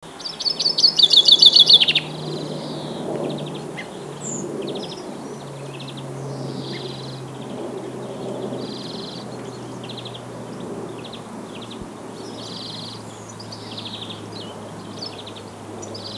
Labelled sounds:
Common Chaffinch (Fringilla coelebs)
- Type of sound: song, subsong
- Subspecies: gengleri
- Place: Send, Surrey, England, United Kingdom
- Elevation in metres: 20
- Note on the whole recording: Subsong starts after about one minute